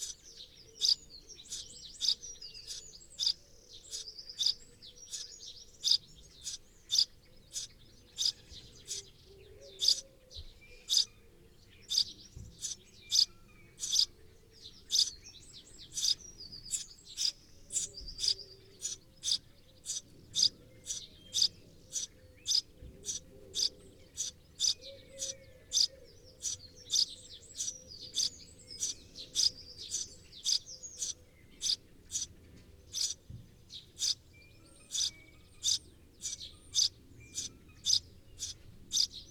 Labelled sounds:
Eurasian Tree Sparrow (Passer montanus)
- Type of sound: call